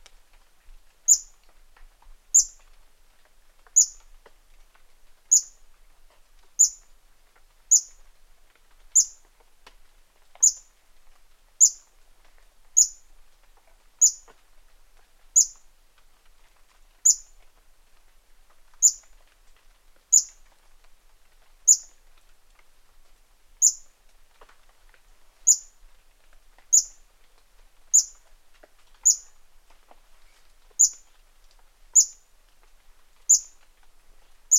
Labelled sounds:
White-browed Spinetail (Hellmayrea gularis)
- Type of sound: call